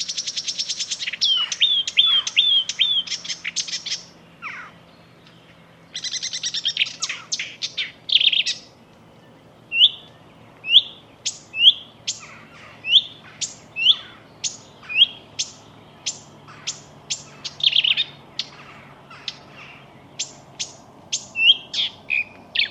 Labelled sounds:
Marsh Warbler (Acrocephalus palustris)
- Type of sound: song